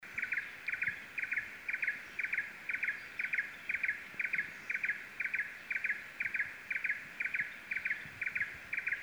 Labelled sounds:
Blue-eared Barbet (Psilopogon duvaucelii)
- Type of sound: song
- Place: Ban Krang, KM 15-18, Kaeng Krachan NP, Phetchaburi, Thailand
- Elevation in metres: 320
- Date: 2012-11-26 16:30